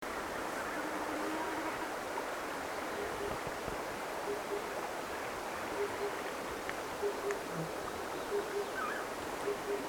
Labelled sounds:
Oriental Cuckoo (Cuculus optatus)
- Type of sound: song
- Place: Momskiy Natsional'nyy Ulus, Sakha Republic, Russian Federation
- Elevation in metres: 440
- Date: 2021-06-10 08:00